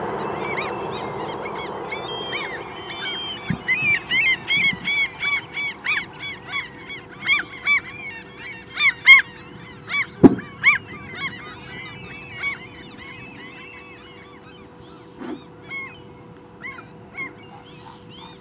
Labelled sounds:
Northern Lapwing (Vanellus vanellus)
- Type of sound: call, flight call, song
- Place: Tisnes farm, Tromsø, Troms og Finnmark, Norway
- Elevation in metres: 0
- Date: 2021-05-12 06:00